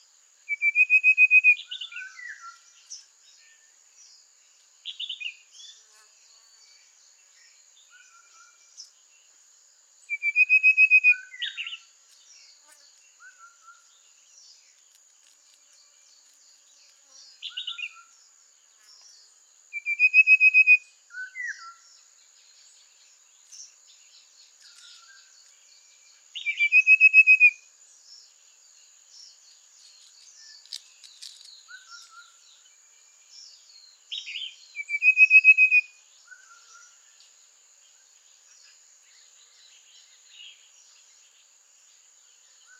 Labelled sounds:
Rufous-capped Babbler (Cyanoderma ruficeps)
- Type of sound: song
- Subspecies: davidi
- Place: Pak Sha O, Sai Kung District, New Territories, Hong Kong, China
- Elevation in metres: 70
- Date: 2020-01-11 09:00